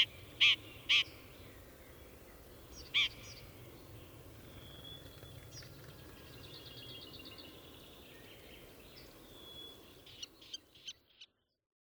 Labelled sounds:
Red-backed Shrike (Lanius collurio)